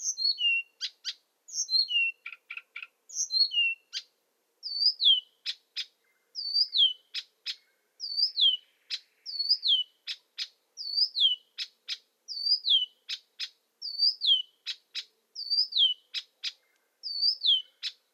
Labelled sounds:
Blyth's Reed Warbler (Acrocephalus dumetorum)
- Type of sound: song